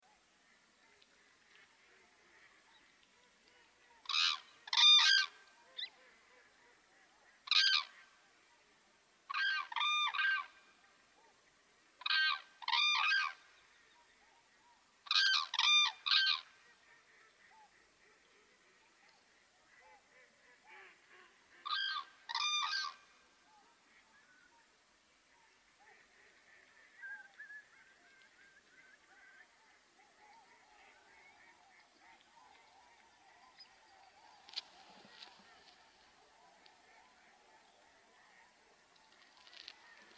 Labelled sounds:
Hooded Crane (Grus monacha)
- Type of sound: song
- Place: Chong Ming Dong Tan NR, China
- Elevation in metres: 0
- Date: 2021-12-21 08:00